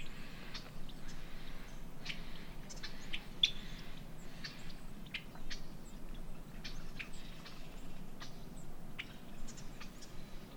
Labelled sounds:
Red-winged Blackbird (Agelaius phoeniceus)